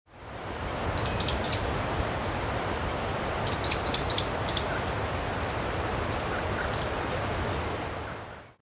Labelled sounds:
Island Thrush (Turdus poliocephalus)
- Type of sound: call
- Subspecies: carbonarius
- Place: Tari Gap, between Tari and Mendi, Southern Highlands, Papua New Guinea
- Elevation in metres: 2760
- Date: 2006-12-26 17:55
- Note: Seen well. Ref.: N.Krabbe (A 249-250)